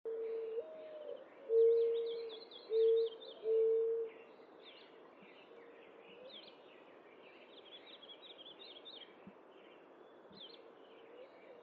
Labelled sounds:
Mourning Dove (Zenaida macroura)
- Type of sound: song
- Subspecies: marginella
- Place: Cave Creek Canyon, Middle Fork, Chiricahua Mountains, Cochise County, Arizona, United States
- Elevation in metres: 1600
- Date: 2015-05-29 05:03
- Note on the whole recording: interval shortened at 2:25; another one in the background giving single-note call (nest coo)